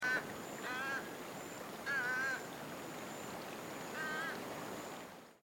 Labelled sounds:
Tricolored Heron (Egretta tricolor)
- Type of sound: call
- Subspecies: tricolor
- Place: Mana, rice fields, French Guiana
- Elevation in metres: 2
- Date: 2008-07-01
- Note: natural recording, bird in flight